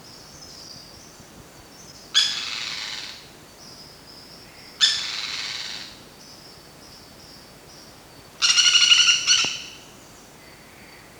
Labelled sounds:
Whitehead's Broadbill (Calyptomena whiteheadi)
- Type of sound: flight call, song
- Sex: male
- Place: Mount Kinabalu, Mempening Trail, Sabah, Borneo, Malaysia
- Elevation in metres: 1700
- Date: 1982-11-15 9:15
- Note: Two males singing in tall primary forest on Bukit Ular at 1700m. Cackling call when flying away